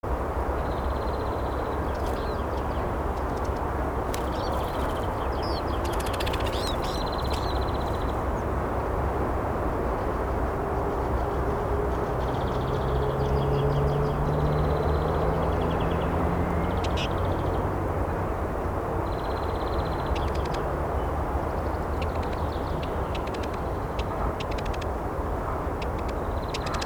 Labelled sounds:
Eurasian Siskin (Spinus spinus)
- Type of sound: call, nesting-call
- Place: Cheboksary, Gorod Cheboksary, Chuvashia, Russian Federation
- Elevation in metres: 190
- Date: 2018-05-10 08:30